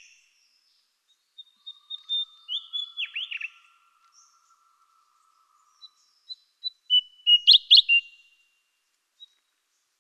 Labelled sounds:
Grey-bellied Tesia (Tesia cyaniventer)
- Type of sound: song